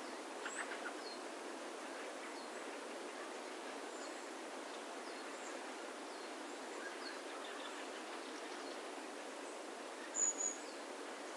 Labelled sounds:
Fieldfare (Turdus pilaris)
- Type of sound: call